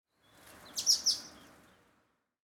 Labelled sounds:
Eurasian Crag Martin (Ptyonoprogne rupestris)
- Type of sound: alarm call
- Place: Cordes-sur-Ciel, Tarn, Occitanie, France
- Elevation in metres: 280
- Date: 2022-10-12 10:25